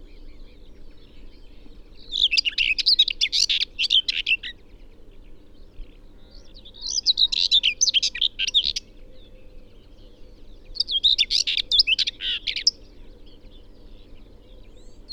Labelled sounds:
Common Whitethroat (Curruca communis)
- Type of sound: song